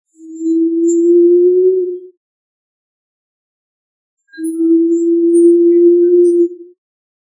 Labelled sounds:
Banded Ground Cuckoo (Neomorphus radiolosus)
- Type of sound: song
- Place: Anchicayá Nature Camp, Colombia
- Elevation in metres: 850
- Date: 2019-03-30 07:30